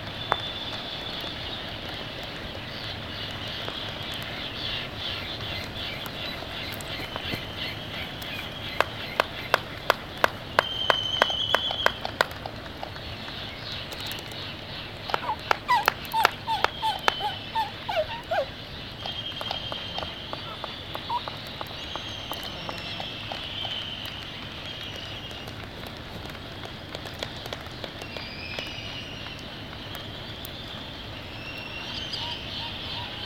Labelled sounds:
Laysan Albatross (Phoebastria immutabilis)